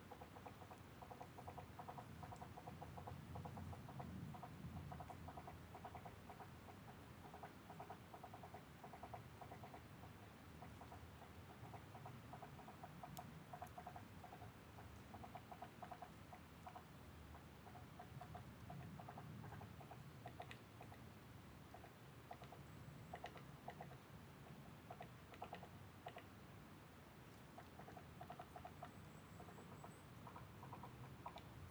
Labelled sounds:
Lesser Spotted Woodpecker (Dryobates minor)
- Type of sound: foraging sound
- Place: Naturpark Stromberg-Heuchelberg, Baden-Württemberg, Germany
- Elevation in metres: 340
- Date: 2015-11-14